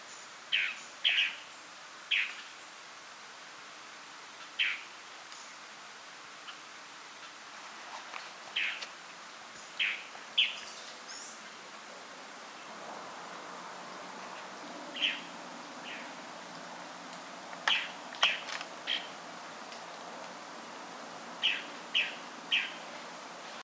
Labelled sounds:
Three-striped Flycatcher (Conopias trivirgatus)
- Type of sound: call